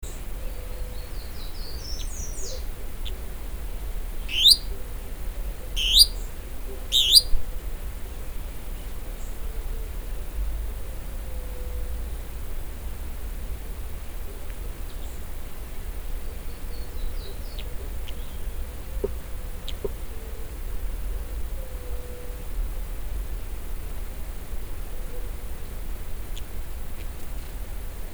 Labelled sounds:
Yellow-olive Flatbill (Tolmomyias sulphurescens)
- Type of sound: call, song
- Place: APA Dunas, Pelotas, Rio Grande do Sul, Brazil
- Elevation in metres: 10
- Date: 2014-07-09 10:00